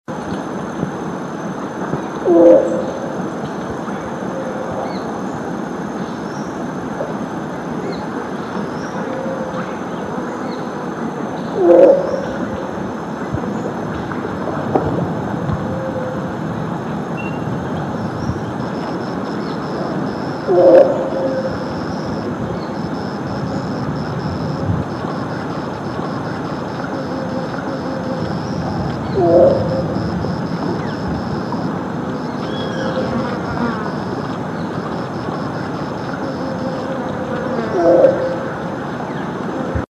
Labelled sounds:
Zigzag Heron (Zebrilus undulatus)
- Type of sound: song
- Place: Rio Teles Pires, Parque Nacional do Juruena, Apiacás, Mato Grosso, Brazil
- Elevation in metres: 100
- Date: 2008-03-07 17:30
- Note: DCB 614-21